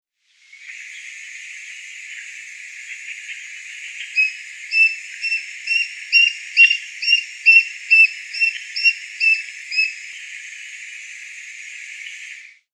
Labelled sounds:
Plain-breasted Hawk (Accipiter ventralis)
- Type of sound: call
- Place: Onzaga road near Soata, Boyaca, Colombia
- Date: 2010-01-07 10:00